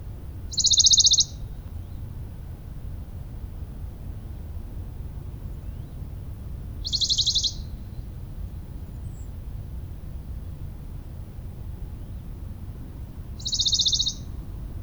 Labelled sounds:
Western Bonelli's Warbler (Phylloscopus bonelli)
- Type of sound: song
- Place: Rovereto, Provincia di Trento, Trentino-Alto Adige, Italy
- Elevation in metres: 650
- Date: 2018-06-02 08:35